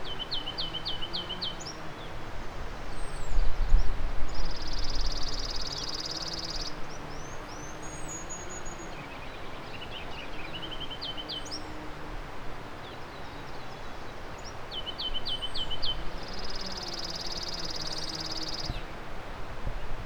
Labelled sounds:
Chipping Sparrow (Spizella passerina)
- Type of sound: song